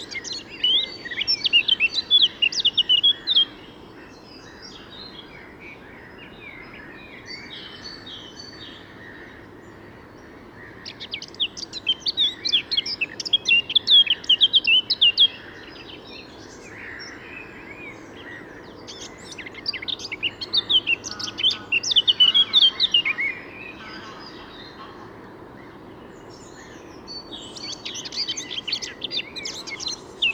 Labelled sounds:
Garden Warbler (Sylvia borin)
- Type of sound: song